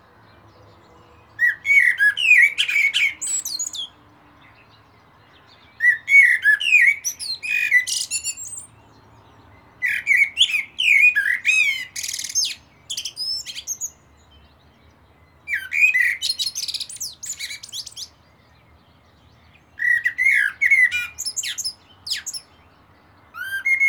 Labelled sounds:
Common Blackbird (Turdus merula)
- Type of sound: song